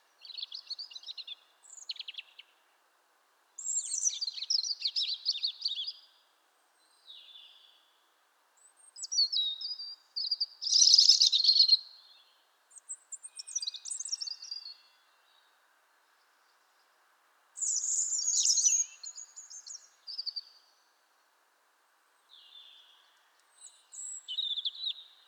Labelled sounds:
European Robin (Erithacus rubecula)
- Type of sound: song